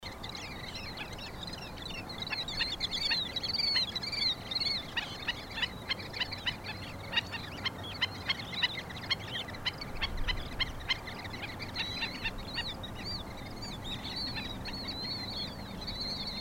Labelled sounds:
Killdeer (Charadrius vociferus)
- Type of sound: call
- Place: Glendale Recharge Ponds, Maricopa County, Arizona, United States
- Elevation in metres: 320
- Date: 2014-08-13 11:13